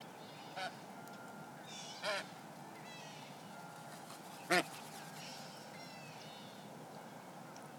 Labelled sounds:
American White Ibis (Eudocimus albus)
- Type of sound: flight call
- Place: J.N. "Ding" Darling National Wildlife Refuge (near Sanibel), Lee County, Florida, United States
- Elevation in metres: 0
- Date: 2017-02-03 09:00